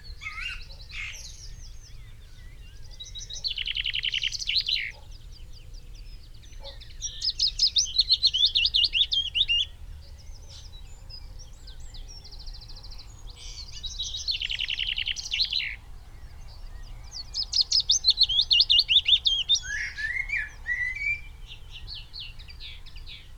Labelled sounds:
Common Blackbird (Turdus merula)